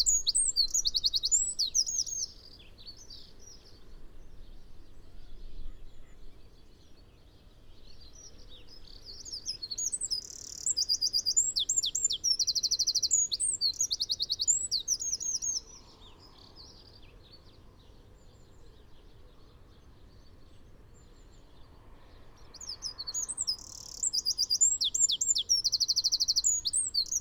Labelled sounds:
Eurasian Wren (Troglodytes troglodytes)
- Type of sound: song